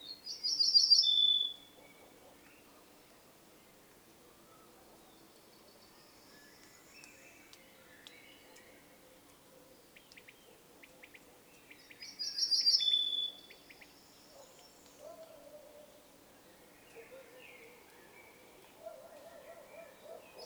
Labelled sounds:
Ortolan Bunting (Emberiza hortulana)
- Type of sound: song